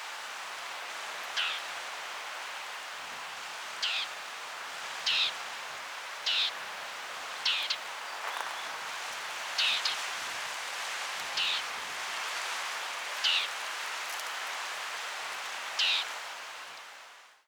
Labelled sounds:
Dartford Warbler (Curruca undata)
- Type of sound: alarm call